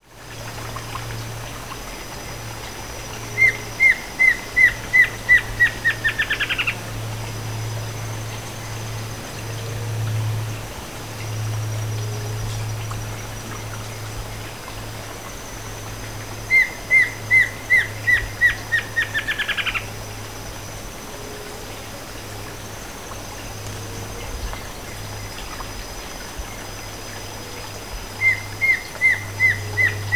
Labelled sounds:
Plain Antvireo (Dysithamnus mentalis)
- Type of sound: song
- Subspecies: mentalis
- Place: Farol, Rio Claro, São Paulo, Brazil
- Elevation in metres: 550
- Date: 2019-07-21 16:17